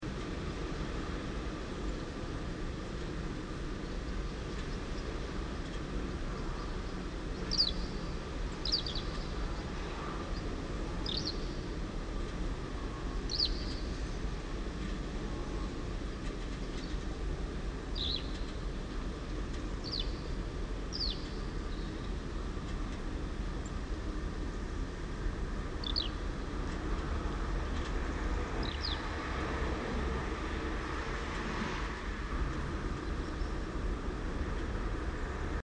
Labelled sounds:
Eurasian Skylark (Alauda arvensis)
- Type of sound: flight call, nocturnal flight call
- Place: Premià de Mar, Spain
- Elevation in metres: 0
- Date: 2020-11-14 06:30